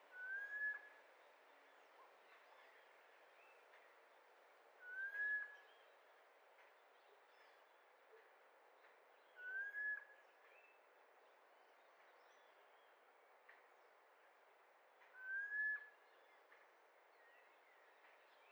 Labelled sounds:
Lesser Ground Cuckoo (Morococcyx erythropygus)
- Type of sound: call